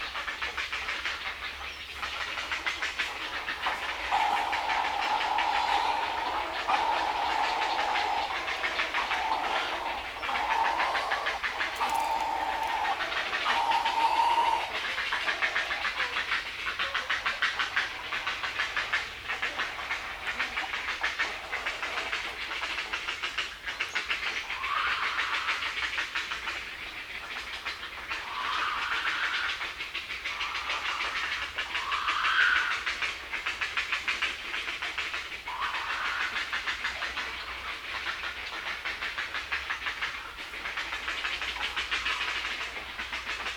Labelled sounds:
Grey Heron (Ardea cinerea)